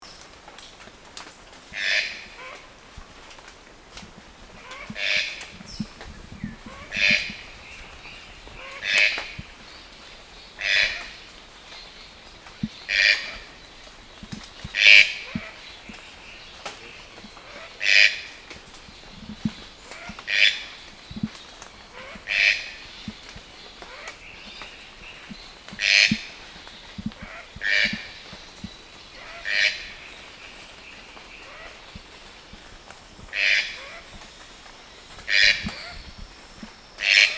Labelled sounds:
Green-billed Toucan (Ramphastos dicolorus)
- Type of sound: call
- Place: Parque do Zizo, Sao Paulo State, Brazil
- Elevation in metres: 630
- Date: 2009-04-25 10:00